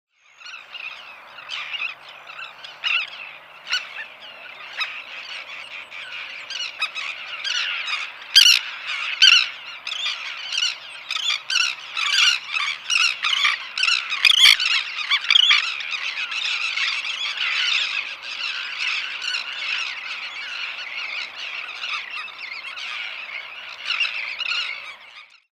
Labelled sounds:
Elegant Tern (Thalasseus elegans)
- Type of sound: flight call
- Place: Bolsa Chica Ecological Preserve, Huntington Beach, Orange County, California, United States
- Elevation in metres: 0
- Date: 2015-04-07 08:09
- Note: a number in flight making a variety of calls